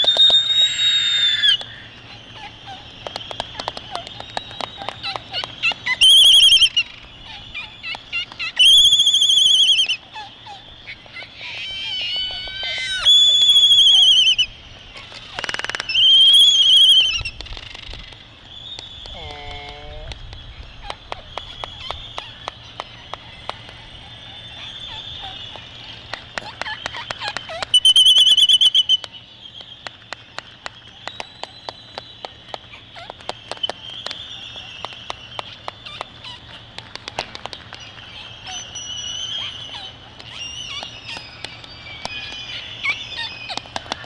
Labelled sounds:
Laysan Albatross (Phoebastria immutabilis)